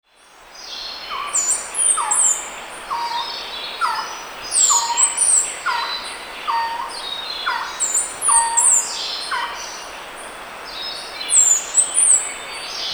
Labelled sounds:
Resplendent Quetzal (Pharomachrus mocinno)
- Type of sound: song
- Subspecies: mocinno
- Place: Cusuco National Park, Honduras
- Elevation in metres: 1578
- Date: 2012-07-17 05:20